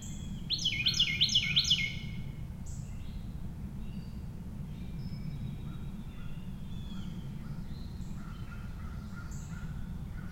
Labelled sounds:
Carolina Wren (Thryothorus ludovicianus)